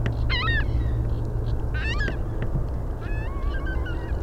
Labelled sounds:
Laughing Gull (Leucophaeus atricilla)
- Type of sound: flight call
- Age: adult
- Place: Paredones, Ahome, Sinaloa, Mexico
- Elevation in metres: 0
- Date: 2020-01-12 10:00